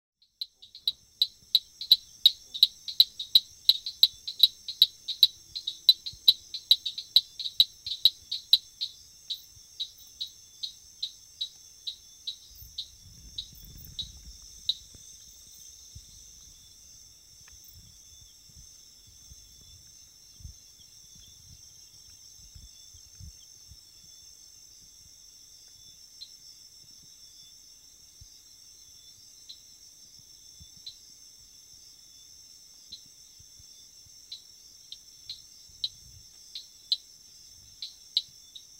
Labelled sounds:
Hyperolius baumanni
- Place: VR, Lolobi, Ghana
- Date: 1972-04-19 23:10
- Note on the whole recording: ID by Hoogmoed: Hyperolius baumanni